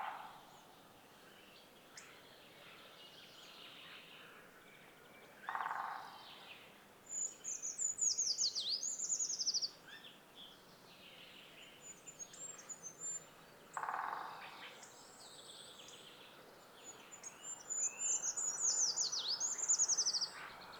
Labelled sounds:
Eurasian Treecreeper (Certhia familiaris)
- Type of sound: song